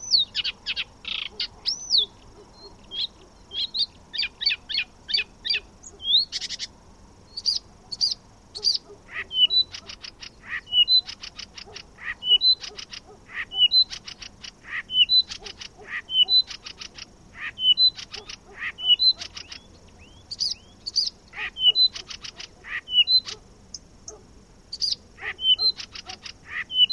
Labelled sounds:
Blyth's Reed Warbler (Acrocephalus dumetorum)
- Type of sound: song